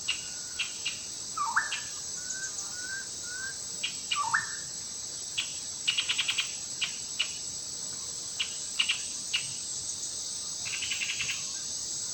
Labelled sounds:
Fasciated Antshrike (Cymbilaimus lineatus)